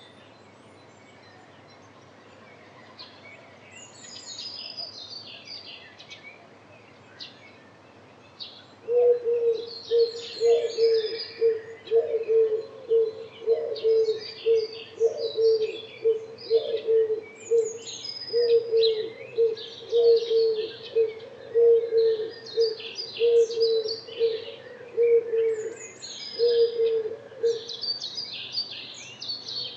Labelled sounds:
Eurasian Collared Dove (Streptopelia decaocto)
- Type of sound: song